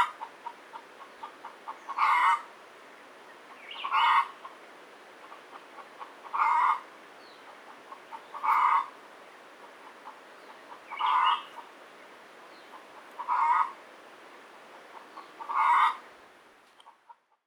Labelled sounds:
Red Junglefowl (Gallus gallus)
- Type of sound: call